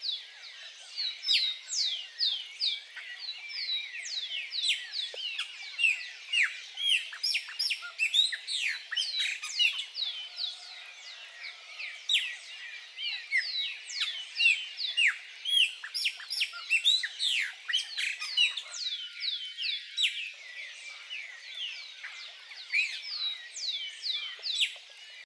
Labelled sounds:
Chopi Blackbird (Gnorimopsar chopi)
- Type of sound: song